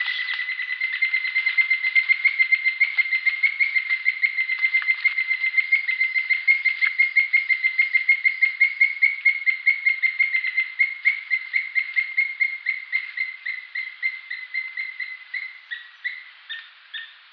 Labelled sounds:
Tyrannine Woodcreeper (Dendrocincla tyrannina)
- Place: Cabañas San Isidro, Cosanga, Quijos, Napo, Ecuador
- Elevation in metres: 2100
- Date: 2021-09-28 11:00